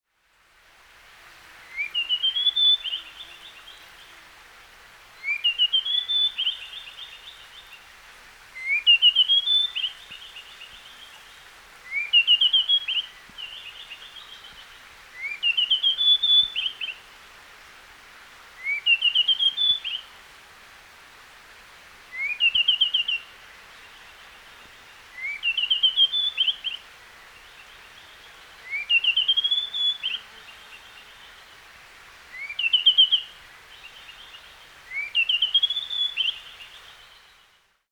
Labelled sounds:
White-browed Scrub Robin (Cercotrichas leucophrys)
- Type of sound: song
- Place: Mutinondo Wilderness area, Northern Province, Zambia
- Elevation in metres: 1500
- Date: 2021-04-25